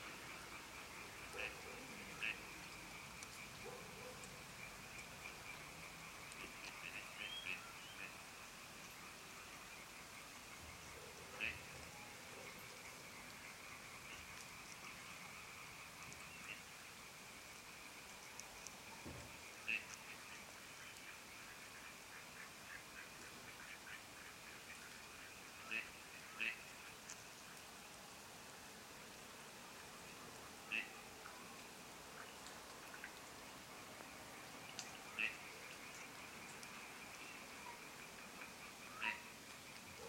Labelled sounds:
Gadwall (Mareca strepera)
- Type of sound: song
- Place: Saint-Jean-le-Thomas, Manche, Normandie, France
- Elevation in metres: 10
- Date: 2022-05-03 00:30